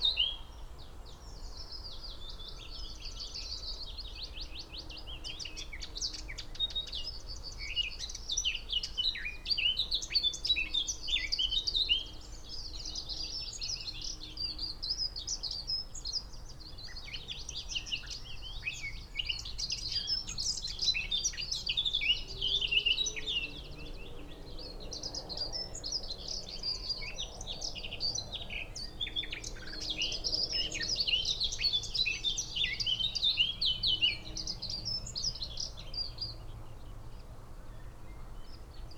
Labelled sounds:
Eurasian Blackcap (Sylvia atricapilla)
- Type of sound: song